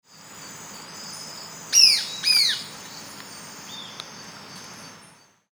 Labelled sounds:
East Amazonian Fire-eye (Pyriglena leuconota)
- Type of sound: chamado
- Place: Comunidade Menino Jesus, Acara-PA, Pará, Brazil
- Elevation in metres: 30
- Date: 2017-05-19 09:05
- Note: habitat:Amazônia - Centro Belém; recorder:Sony PCM-M10; microphone:Não; volume setting:8.; weather:Ensolarado